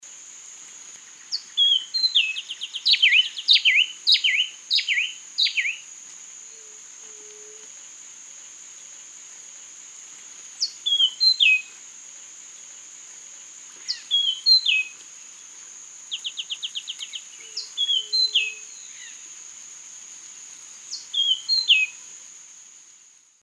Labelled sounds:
Fawn-breasted Wren (Cantorchilus guarayanus)
- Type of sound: song
- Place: Passo do Lontra, Pantanal de Miranda, MS, Brazil
- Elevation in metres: 90
- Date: 2000-01-14 08:30
- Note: Seasonally flooded cerrado. Pair